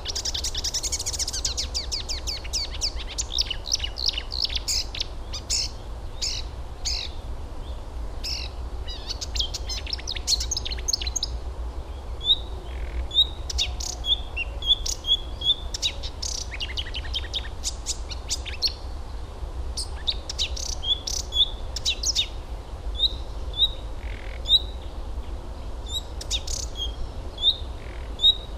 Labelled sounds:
Marsh Warbler (Acrocephalus palustris)
- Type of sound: song